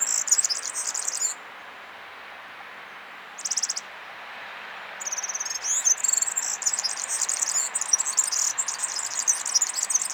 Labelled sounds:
European Serin (Serinus serinus)
- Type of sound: song